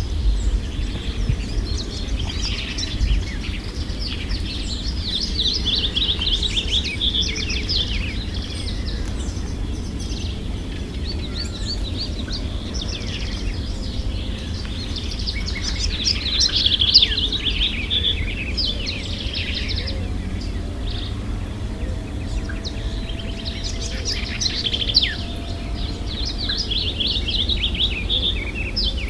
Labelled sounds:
Southern Yellowthroat (Geothlypis velata)
- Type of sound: song